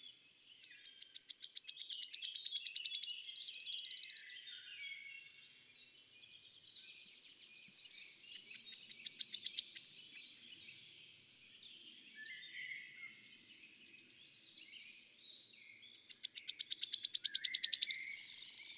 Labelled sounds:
Wood Warbler (Phylloscopus sibilatrix)
- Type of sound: song